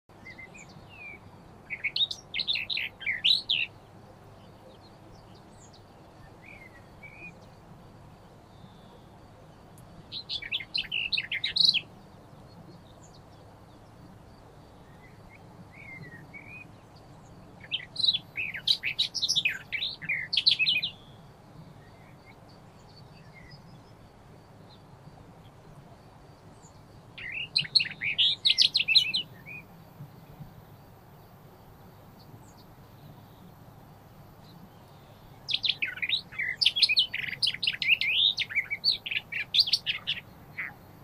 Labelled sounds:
Barred Warbler (Curruca nisoria)
- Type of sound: song
- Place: Dahme-Spreewald (near Spreenhagen), Brandenburg, Germany
- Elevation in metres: 40
- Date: 2016-05-27 09:57